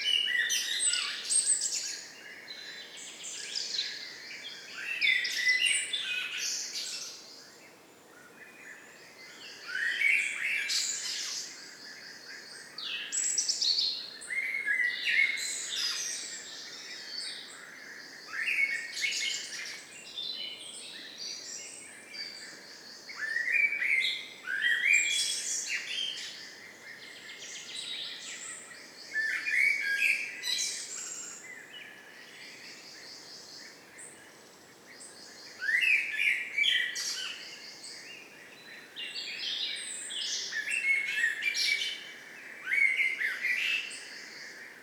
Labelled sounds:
Common Blackbird (Turdus merula)
- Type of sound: song